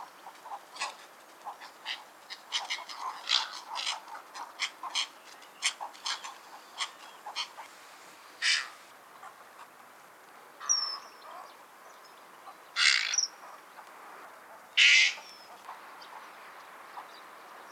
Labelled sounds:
Western Cattle Egret (Bubulcus ibis)
- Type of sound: call